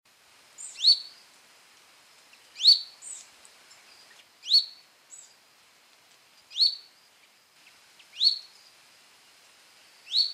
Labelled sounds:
Yellow-olive Flatbill (Tolmomyias sulphurescens)
- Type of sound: call
- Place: Achira, Samaipata, Santa Cruz, Bolivia
- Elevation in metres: 1830
- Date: 2021-02-18 16:31
- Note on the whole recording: DCB 821-1a